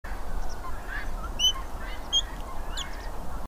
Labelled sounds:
Black-winged Kite (Elanus caeruleus)
- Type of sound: call, flight call
- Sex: female, male
- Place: espartinas, sevilla, andalucía, Spain
- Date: 2017-01-07